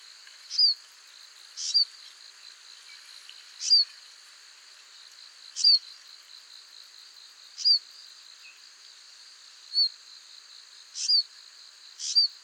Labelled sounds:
Grey Bush Chat (Saxicola ferreus)
- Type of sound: call
- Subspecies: haringtoni
- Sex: female
- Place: Pak Sha O, Sai Kung District, New Territories, Hong Kong, China
- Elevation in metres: 70
- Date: 2020-10-24 08:00
- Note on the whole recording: Dry agricultural area in evergreen broadleaf secondary woodland. Normalised, NR, 12dB HP at 1500Hz